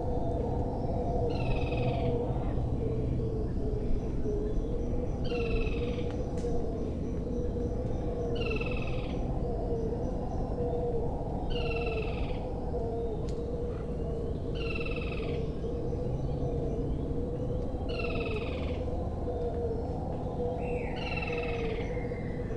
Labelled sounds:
Chestnut-crowned Foliage-gleaner (Automolus rufipileatus)
- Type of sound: song